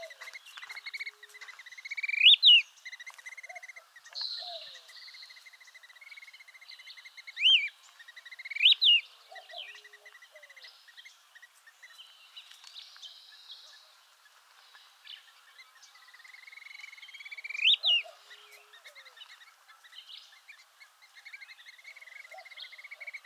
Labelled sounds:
Pileated Flycatcher (Xenotriccus mexicanus)
- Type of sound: song
- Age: adult
- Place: San Pablo Etla, San Pablo Etla, Oaxaca, Mexico
- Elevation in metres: 1700
- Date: 2021-04-02 09:30